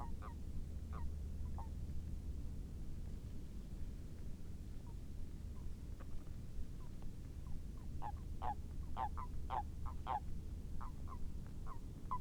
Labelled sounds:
Common Toad (Bufo bufo)
- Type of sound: advertisement call